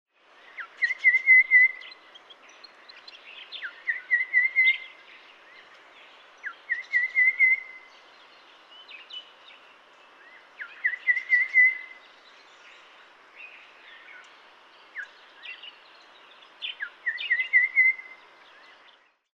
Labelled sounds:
Orange-breasted Bushshrike (Chlorophoneus sulfureopectus)
- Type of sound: song
- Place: Kabompo gorge, North-Western province, Zambia
- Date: 2019-09-17 06:30